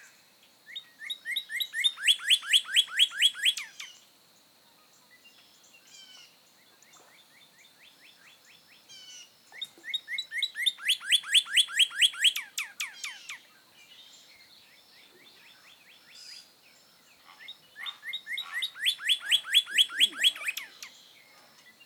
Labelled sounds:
Northern Cardinal (Cardinalis cardinalis)
- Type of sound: song